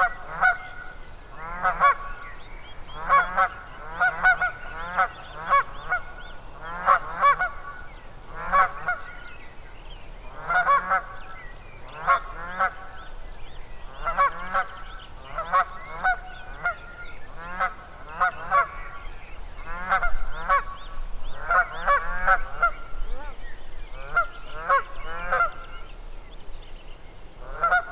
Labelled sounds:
Canada Goose (Branta canadensis)
- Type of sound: call